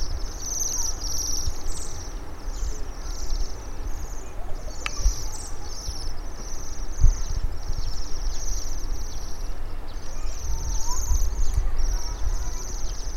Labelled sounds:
Bohemian Waxwing (Bombycilla garrulus)